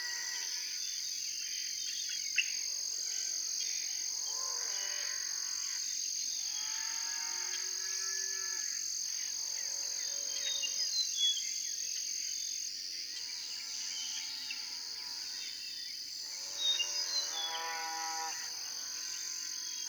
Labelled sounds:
Bald Eagle (Haliaeetus leucocephalus)
- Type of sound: call